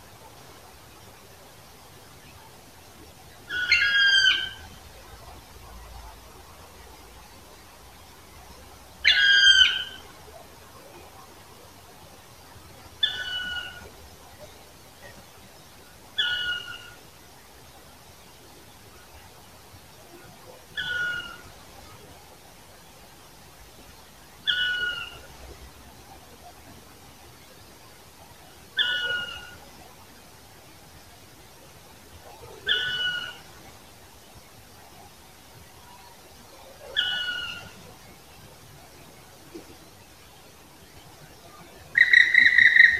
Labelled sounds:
Black Woodpecker (Dryocopus martius)